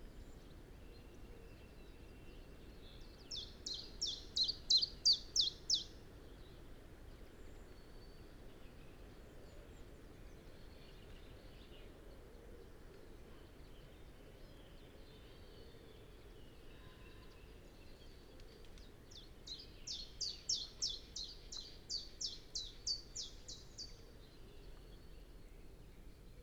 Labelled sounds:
Common Chiffchaff (Phylloscopus collybita)
- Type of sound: song